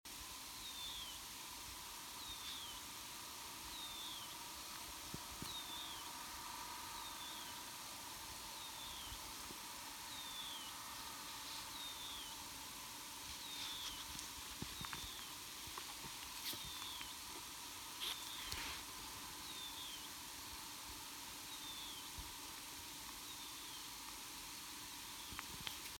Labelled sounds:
Band-winged Nightjar (Systellura longirostris)
- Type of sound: call
- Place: San José de Maipo, Cordillera, Región Metropolitana, Chile
- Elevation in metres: 1200
- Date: 2019-10-09 20:00